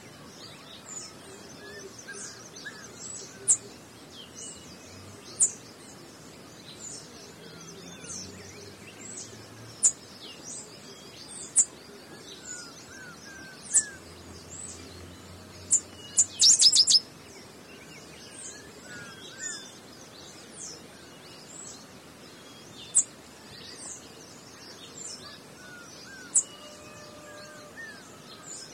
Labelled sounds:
Pale-headed Brushfinch (Atlapetes pallidiceps)
- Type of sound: subsong